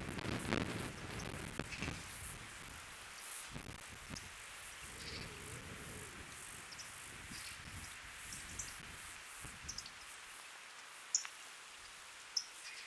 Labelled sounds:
Pine Bunting (Emberiza leucocephalos)